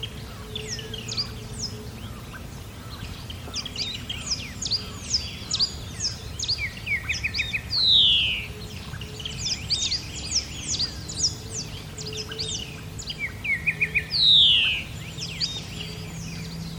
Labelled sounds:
Blue-grey Saltator (Saltator coerulescens)
- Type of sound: song